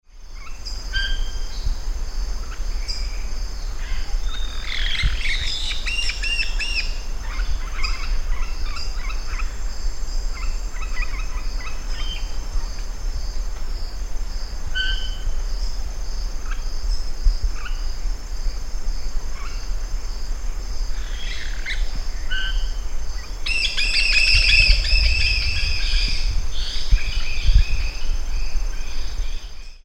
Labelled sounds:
White-bellied Parrot (Pionites leucogaster)
- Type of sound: call?
- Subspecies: xanthomerius
- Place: ARCC, Madre de Dios, Peru
- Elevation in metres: 150
- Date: 2009-07-29 09:05
- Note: 8 perched, flying at end